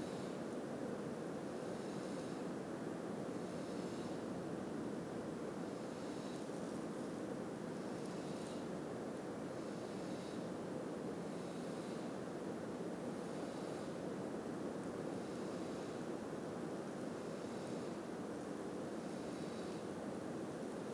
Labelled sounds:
Western Barn Owl (Tyto alba)